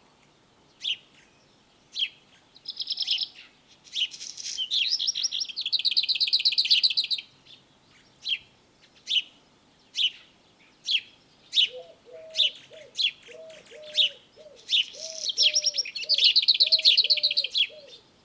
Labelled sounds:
House Sparrow (Passer domesticus)
- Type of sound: call